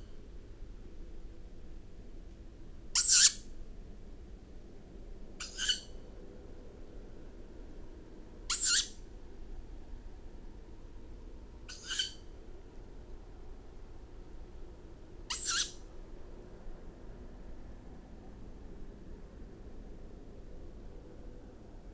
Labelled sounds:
Tawny Owl (Strix aluco)
- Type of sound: call